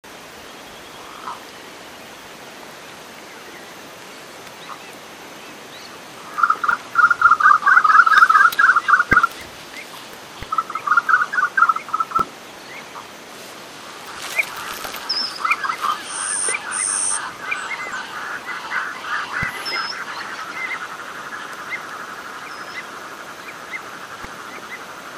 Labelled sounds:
Greater Ani (Crotophaga major)
- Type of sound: song
- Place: Fundação Bradesco, Formoso do Araguaia, Tocantins, Brazil
- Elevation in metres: 200
- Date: 2018-10-26 17:00